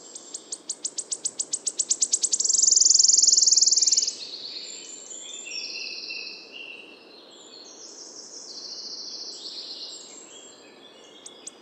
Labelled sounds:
Wood Warbler (Phylloscopus sibilatrix)
- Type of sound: song